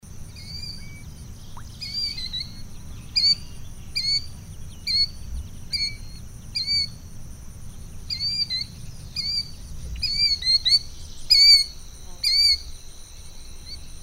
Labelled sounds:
Killdeer (Charadrius vociferus)
- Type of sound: call
- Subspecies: vociferus
- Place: Joachim Bible Refuge, Green County, Tennessee, United States
- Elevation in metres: 300
- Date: 2012-06-17
- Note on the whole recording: Several flying around us